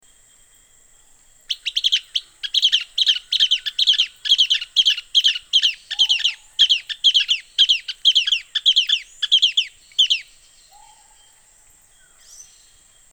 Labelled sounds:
Amazonian Inezia (Inezia subflava)
- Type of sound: song
- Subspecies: obscura
- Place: Mitu, Vaupes, Colombia
- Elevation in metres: 190
- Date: 2011-06-08 17:20
- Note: duet from a pair of birds in response to playback. From flooded scrub at the edge of white sand forest